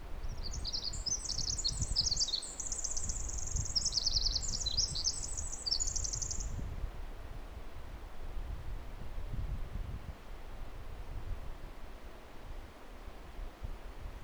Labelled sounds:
Pacific Wren (Troglodytes pacificus)
- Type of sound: song